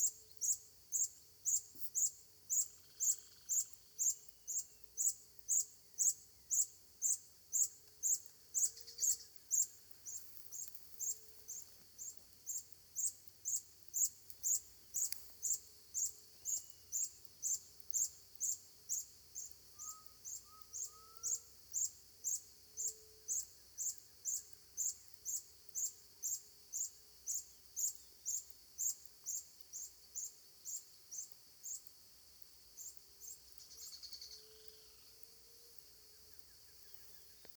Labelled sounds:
Planalto Hermit (Phaethornis pretrei)
- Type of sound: song